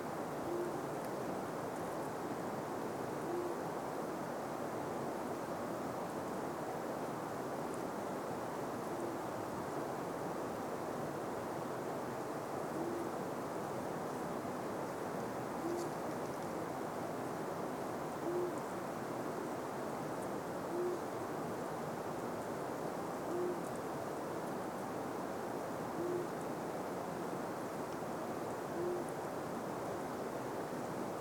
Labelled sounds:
Long-eared Owl (Asio otus)
- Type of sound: song